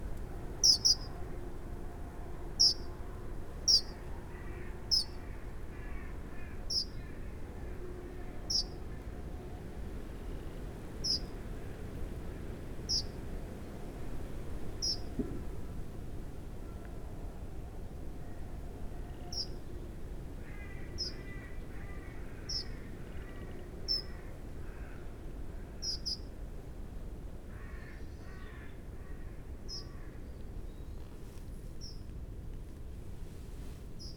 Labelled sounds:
Dunnock (Prunella modularis)
- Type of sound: call
- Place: Ryedale District (near West Lutton), North Yorkshire, England, United Kingdom
- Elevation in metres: 90
- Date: 2016-01-28 07:33
- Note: Dunnock calls ... not filtered ... parabolic ... background noise